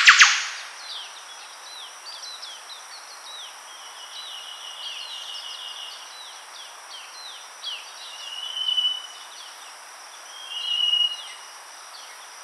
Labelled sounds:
Oriole Whistler (Pachycephala orioloides)
- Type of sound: song